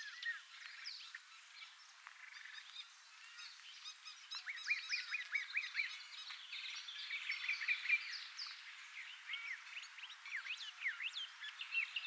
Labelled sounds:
Northern Mockingbird (Mimus polyglottos)
- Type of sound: song